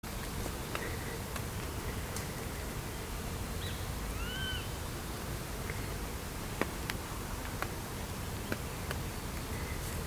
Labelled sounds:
Grey-faced Buzzard (Butastur indicus)
- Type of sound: call
- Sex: male
- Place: Gornyy Khutor, Chernigovskiy rayon, Primorskiy kray, Russian Federation
- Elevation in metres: 180
- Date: 2015-05-21 11:00